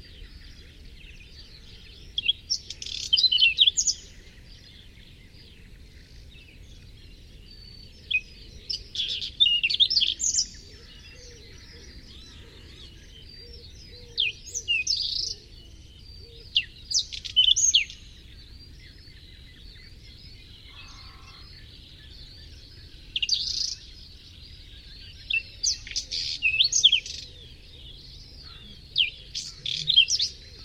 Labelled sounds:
Whinchat (Saxicola rubetra)
- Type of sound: song